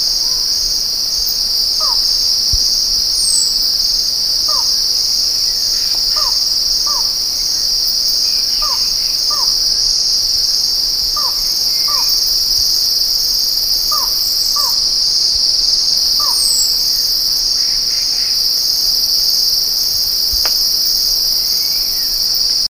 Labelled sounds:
Slaty-legged Crake (Rallina eurizonoides)
- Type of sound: song